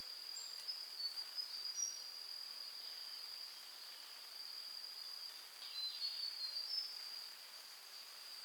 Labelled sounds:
Grey Fantail (Rhipidura albiscapa)
- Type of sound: flight call
- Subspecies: brenchleyi
- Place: Enfitanna, Vanuatu
- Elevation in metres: 440
- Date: 2020-10-09 05:30